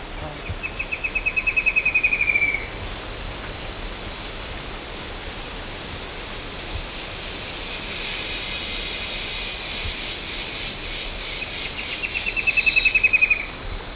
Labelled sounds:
Straight-billed Woodcreeper (Dendroplex picus)
- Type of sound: song
- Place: Noel Kempff Mercado National Park, Flor de Oro, Bolivia
- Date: 2002-12-07 17:15
- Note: Distance to mike: 40 m. two bursts of vocalisations, short song (sounds like antwren). Habitat: Evergreen lowland forest, Cocha side: marshy areas fringing ox-bow lakes. Ref: NKM13B558